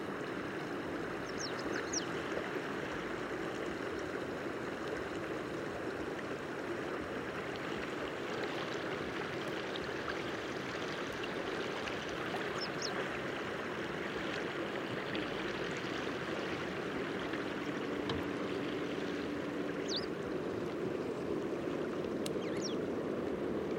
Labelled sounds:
Mekong Wagtail (Motacilla samveasnae)
- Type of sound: song
- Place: Kratie, Cambodia
- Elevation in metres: 10
- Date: 2015-03-09 10:00